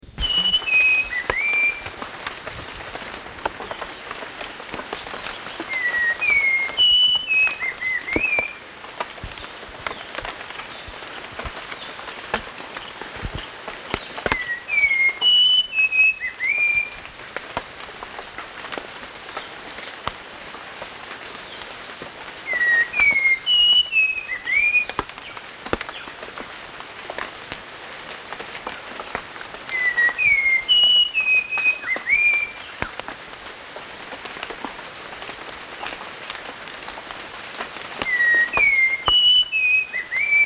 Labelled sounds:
Spot-winged Thrush (Geokichla spiloptera)
- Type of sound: song
- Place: Sinharaja Forest Reserve, Sri Lanka
- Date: 1996-07-09